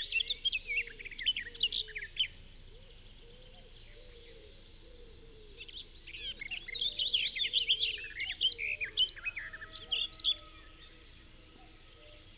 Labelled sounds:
Garden Warbler (Sylvia borin)
- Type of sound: song